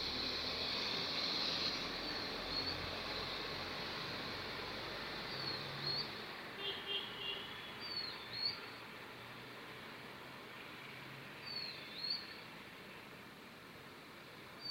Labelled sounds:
Band-winged Nightjar (Systellura longirostris)
- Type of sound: song